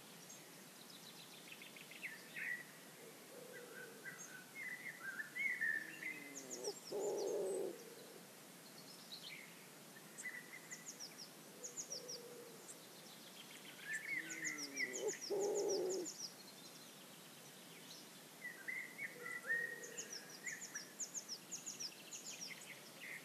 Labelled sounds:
Common Wood Pigeon (Columba palumbus)